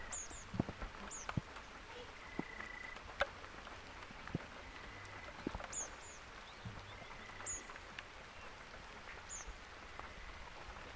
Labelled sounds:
Tree Pipit (Anthus trivialis)
- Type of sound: flight call
- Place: Choma, Southern, Zambia
- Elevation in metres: 1400
- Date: 2014-03-07 08:00